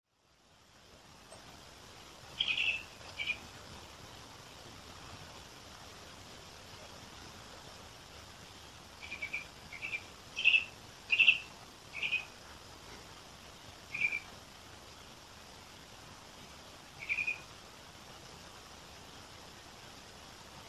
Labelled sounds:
Eurasian Nuthatch (Sitta europaea)
- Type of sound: alarm call, song
- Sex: male
- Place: Belchovi nivi, Strelcha, Pazardzhik Province, Bulgaria
- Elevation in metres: 650
- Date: 2016-02-25 15:06
- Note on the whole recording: Knocking Great Spotted Woodpecker is also audible